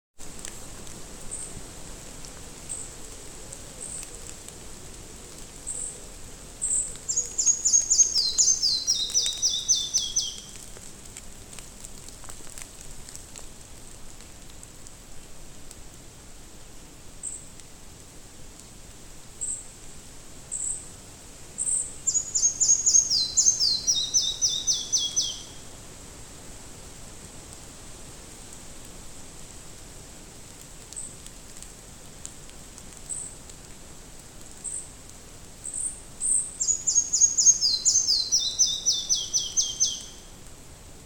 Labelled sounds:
Red-breasted Flycatcher (Ficedula parva)
- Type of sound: call, song
- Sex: male
- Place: Klintskoven, Møn, Denmark
- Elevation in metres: 90
- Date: 2022-05-21 06:39
- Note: Male singing (same bird as XC728474), including the fine high pitched call between song phrases. Recorded in a beech forest, approx. 80 meters from the the coast (Møns Klint) and approx. 400 meters from another singing male Red-breasted Flycatcher (XC728472 and XC728473) . Recording equiptment and software: Mobile phone Samsung Galaxy S10e (mobile phone) and RecForce II Pro